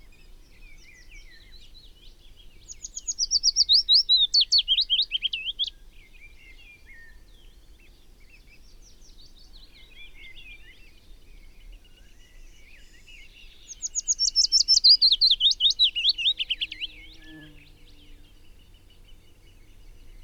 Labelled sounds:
Willow Warbler (Phylloscopus trochilus)
- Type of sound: song